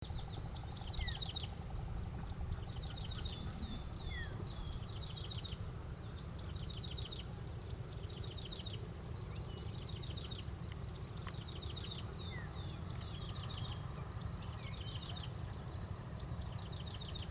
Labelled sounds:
Yellow-bellied Prinia (Prinia flaviventris)
- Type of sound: call
- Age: adult
- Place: Pantanaw (near Einme), Myaungmya, Ayeyarwady, Myanmar
- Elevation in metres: 0
- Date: 2018-10-12 07:00